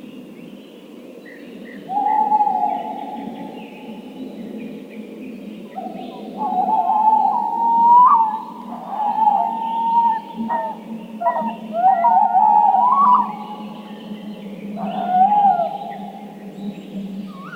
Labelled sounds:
Tawny Owl (Strix aluco)